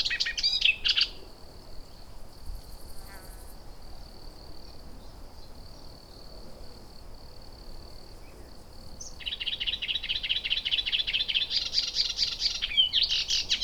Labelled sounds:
Melodious Warbler (Hippolais polyglotta)
- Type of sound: song